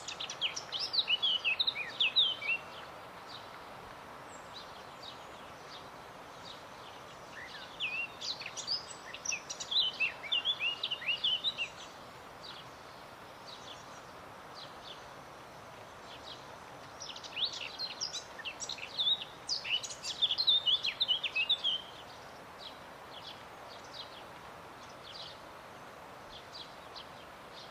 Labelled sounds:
Eurasian Blackcap (Sylvia atricapilla)
- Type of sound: song